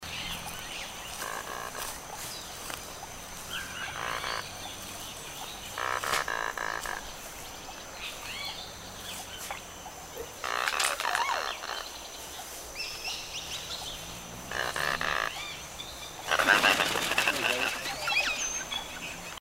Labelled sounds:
Anhinga (Anhinga anhinga)
- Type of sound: call
- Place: CATIE campus, Turrialba, Costa Rica
- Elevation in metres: 600
- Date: 2014-01-08 15:30